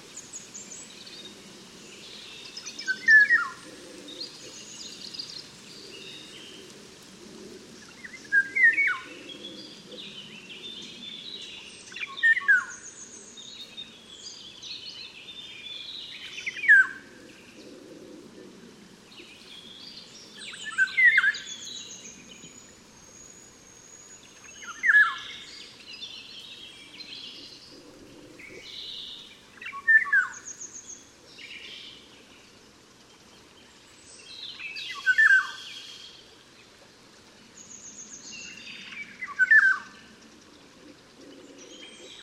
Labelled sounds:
Eurasian Golden Oriole (Oriolus oriolus)
- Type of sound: song